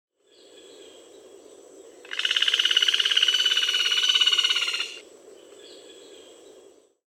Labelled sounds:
Common Flameback (Dinopium javanense)
- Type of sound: rattle
- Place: Kuala Selangor, Selangor, Malaysia
- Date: 2014-06-09 09:30